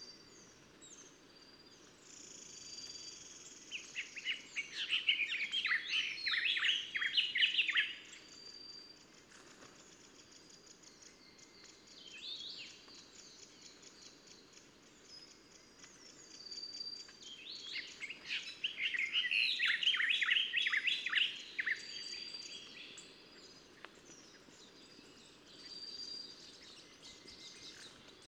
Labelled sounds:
Bronzed Drongo (Dicrurus aeneus)
- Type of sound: song